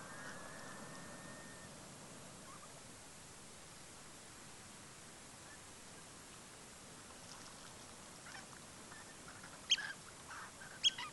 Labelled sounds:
Eurasian Whimbrel (Numenius phaeopus)
- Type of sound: chatter